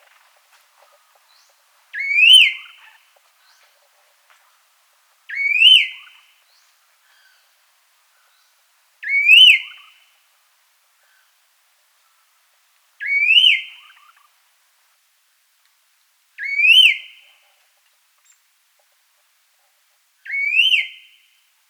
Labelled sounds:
Chestnut-crowned Laughingthrush (Trochalopteron erythrocephalum)
- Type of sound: song
- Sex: male
- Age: adult
- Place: Below Bompu Camp Eaglenest WLS, India
- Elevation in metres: 1300
- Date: 2024-02-20 06:30
- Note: song, in the background more birds calling